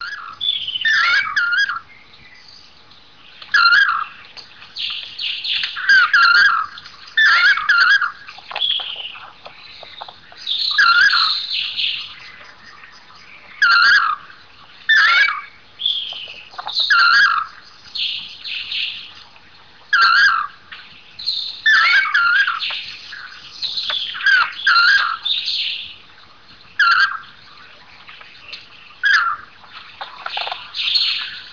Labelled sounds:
Lance-tailed Manakin (Chiroxiphia lanceolata)
- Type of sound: song
- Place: Henry Pittier NP Choroni road pass, Venezuela
- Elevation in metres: 1500